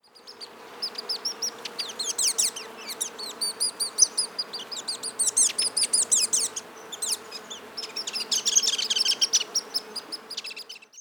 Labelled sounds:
Reunion Olive White-eye (Zosterops olivaceus)
- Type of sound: begging call, call
- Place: Cilaos, Arrondissement of Saint-Pierre, France
- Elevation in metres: 1200
- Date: 2017-09-28 13:45